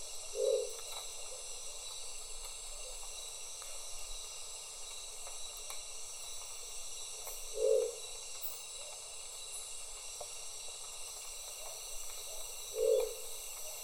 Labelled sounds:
Crested Owl (Lophostrix cristata)
- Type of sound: call
- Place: Reserva Florestal Adolpho Ducke, Manaus, Amazonas, Brazil
- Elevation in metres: 80
- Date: 2014-04-04 21:30